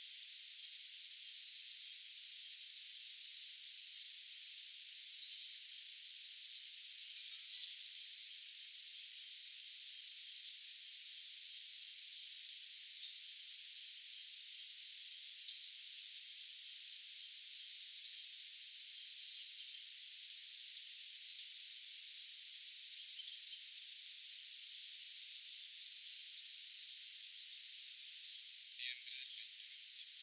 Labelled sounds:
Blue-necked Tanager (Stilpnia cyanicollis)